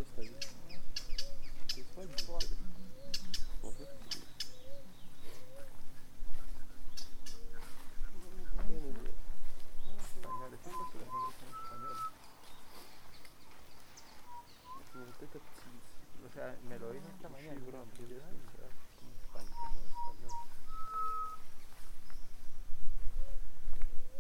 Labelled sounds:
Niceforo's Wren (Thryophilus nicefori)
- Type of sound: call